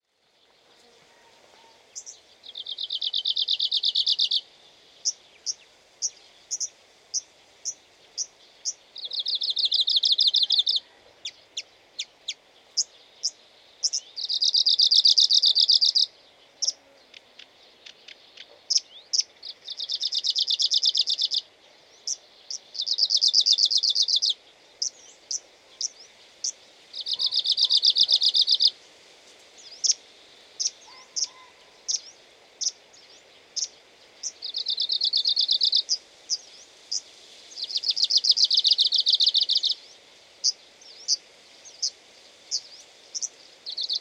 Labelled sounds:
Arctic Warbler (Phylloscopus borealis)
- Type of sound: call, song
- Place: Muraviovka Park, Russian Federation
- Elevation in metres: 120
- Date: 2016-05-22 08:03